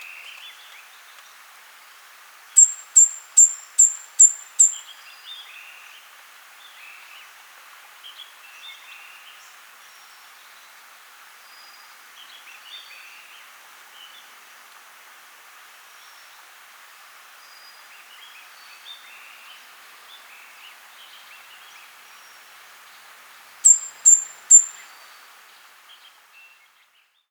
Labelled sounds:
Speckled Piculet (Picumnus innominatus)